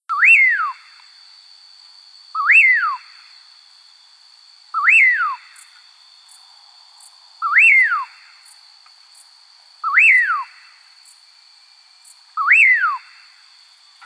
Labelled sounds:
Pauraque (Nyctidromus albicollis)
- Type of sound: call
- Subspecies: merrilli
- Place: Bigfoot, Atascosa, Texas, United States
- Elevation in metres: 160
- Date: 2011-07-16 21:12
- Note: Same young bird as XC112630. It had flown into some long grass beside the road and resumed calling. This is a slightly more typical Parauque sound